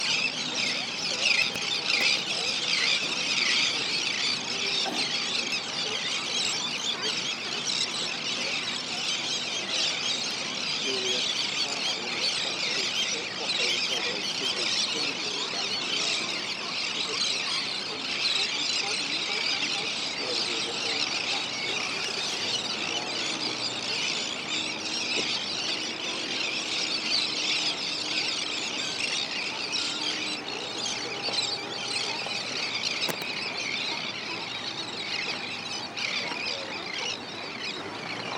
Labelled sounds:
Elegant Tern (Thalasseus elegans)
- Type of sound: call
- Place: Moss Landing, Monterey County, California, United States
- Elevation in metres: 10
- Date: 2017-09-07 18:00
- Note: Flock of 1000 birds roosting. Same birds as in XC390085